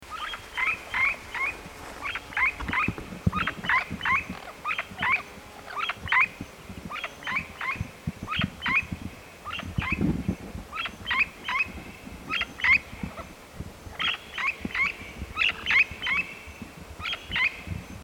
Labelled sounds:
Orange-winged Amazon (Amazona amazonica)
- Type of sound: flight call
- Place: Caracaraí, Roraima, Brazil
- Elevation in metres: 50
- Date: 2018-11-08 06:00